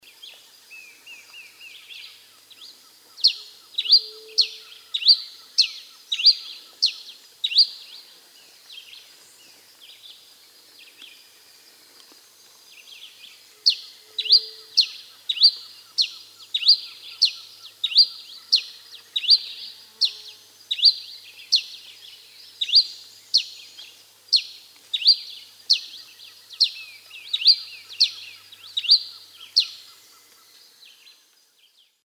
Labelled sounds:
Grey Pileated Finch (Coryphospingus pileatus)
- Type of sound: song
- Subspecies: pileatus
- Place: Cavernas do Peruaçu National Park, Brazil
- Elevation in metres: 750
- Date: 2002-02-09 07:20